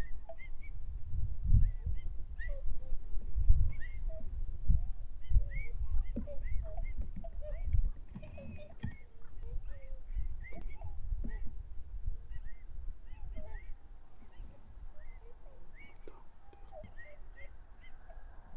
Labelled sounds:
Tundra Swan (Cygnus columbianus)
- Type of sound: call